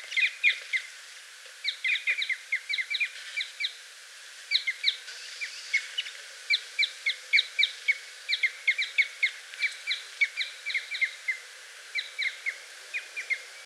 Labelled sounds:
Red Crossbill (Loxia curvirostra)
- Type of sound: alarm call